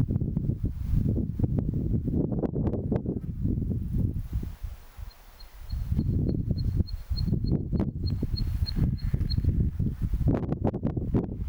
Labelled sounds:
Neddicky (Cisticola fulvicapilla)
- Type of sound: call